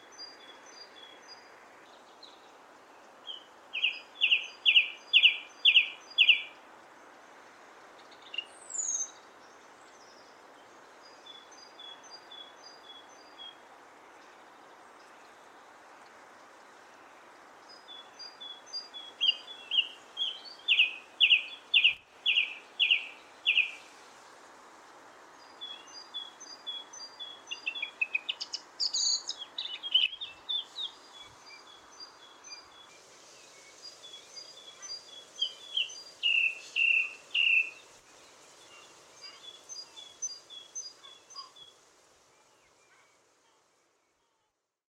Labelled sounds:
Song Thrush (Turdus philomelos)
- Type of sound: song